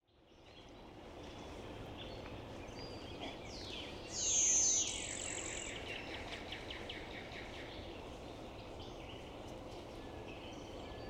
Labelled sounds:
Blue-winged Warbler (Vermivora cyanoptera)
- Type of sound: song
- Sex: male
- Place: Oak Openings, Lucas County, Ohio, United States
- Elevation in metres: 200
- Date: 2023-05-15 06:30